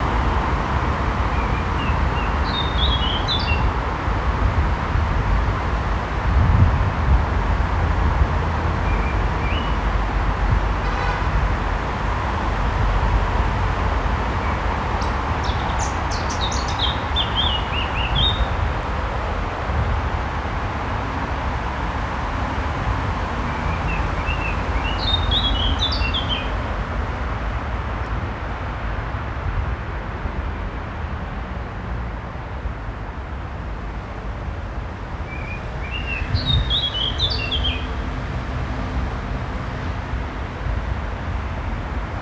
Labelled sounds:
Eurasian Blackcap (Sylvia atricapilla)
- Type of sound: song
- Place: Muzeum (near Prague), Hlavní město Praha, Hlavní město Praha, Czech Republic
- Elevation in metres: 220
- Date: 2020-05-20 16:30
- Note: Suspected Eurasian blackcap